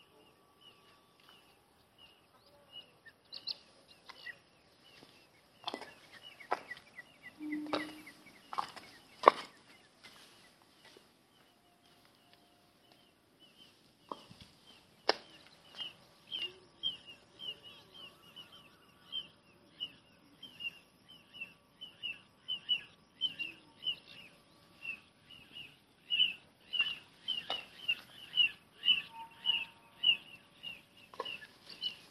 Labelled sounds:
Little Ringed Plover (Charadrius dubius)
- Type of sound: call